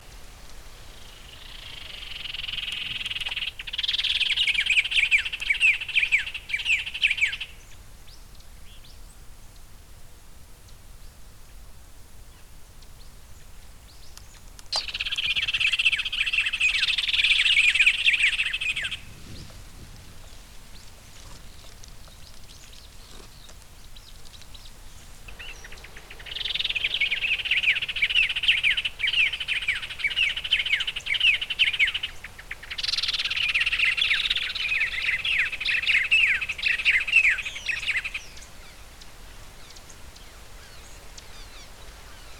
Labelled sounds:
White-rumped Tanager (Cypsnagra hirundinacea)
- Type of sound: duet
- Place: Chapada dos Guimaraes, Mato Grosso, Brazil
- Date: 2005-07-19 16:30
- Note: ID certainty 100%. (Archiv. tape 371 side B track 18 seq. A)